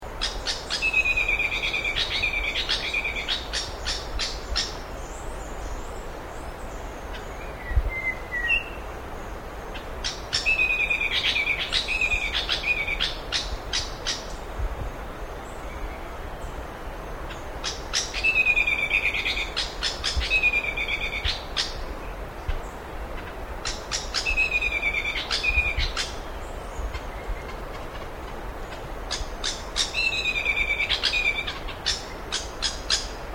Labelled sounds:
Red-crowned Ant Tanager (Habia rubica)
- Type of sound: alarm call, call, song
- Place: Old rd Cochabamba - V. Tunari, Camp 5; Carrasco NP, Cochabamba, Bolivia
- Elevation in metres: 700
- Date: 1996-10-09 7:50
- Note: After playback. At least two birds